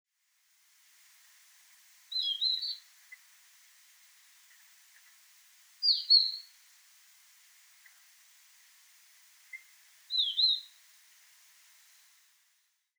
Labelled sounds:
Rufous-capped Babbler (Cyanoderma ruficeps)
- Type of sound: call
- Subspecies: bhamoense
- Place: Wu Wei Temple, Dali, Yunnan, China
- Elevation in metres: 2300
- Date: 2021-07-19 09:30